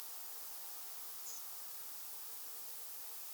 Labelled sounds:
Tree Pipit (Anthus trivialis)
- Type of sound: nocturnal flight call
- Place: Amersfoort, Amersfoort, Utrecht, Netherlands
- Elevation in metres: 30
- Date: 2020-08-11 04:30